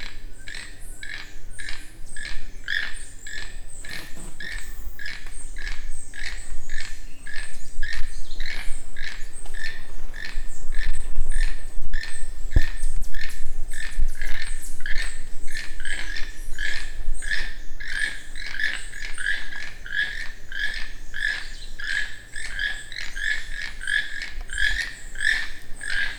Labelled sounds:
Keel-billed Toucan (Ramphastos sulfuratus)
- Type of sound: song